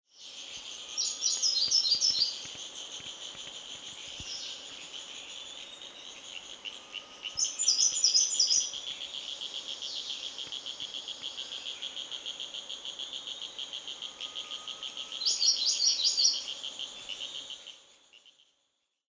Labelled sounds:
Grey-cheeked Warbler (Phylloscopus poliogenys)
- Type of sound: song
- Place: Baihualing, Gaoligong Shan, Yunnan, China
- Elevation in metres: 2000
- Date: 2008-05-23 08:00